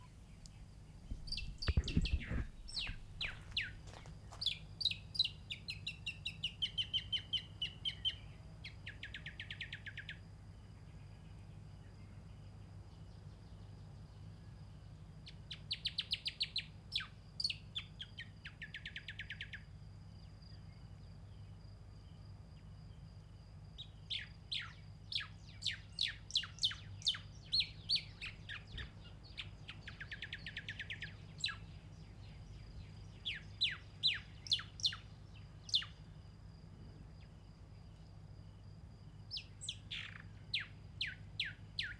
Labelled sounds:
Kalahari Scrub Robin (Cercotrichas paena)
- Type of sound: song
- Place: Muchenje, Chobe, North-West District, Botswana
- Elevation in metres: 950
- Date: 2023-03-13 06:15
- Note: Recording not modified. Bird in thick bushes. Savannah woodland